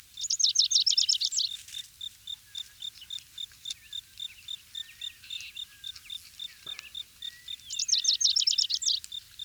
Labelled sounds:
Rufous-crowned Sparrow (Aimophila ruficeps)
- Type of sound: song
- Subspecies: australis
- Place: San Augustin Etla, camino al bosque, Mexico
- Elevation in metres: 1900
- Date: 2022-06-30 08:51